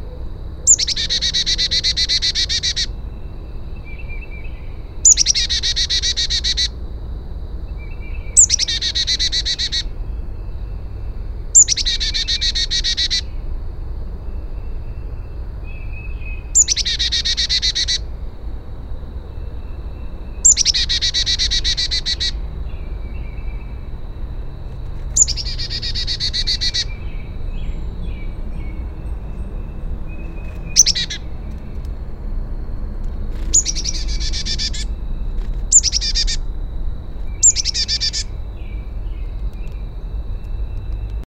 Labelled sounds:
Carolina Chickadee (Poecile carolinensis)
- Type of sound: call